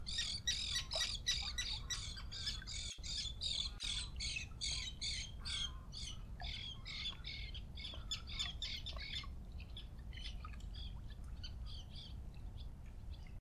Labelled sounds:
Common Tern (Sterna hirundo)
- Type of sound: call
- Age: adult, juvenile
- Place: Dahme-Spreewald (near Heidesee), Brandenburg, Germany
- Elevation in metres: 30
- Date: 2021-08-03 05:29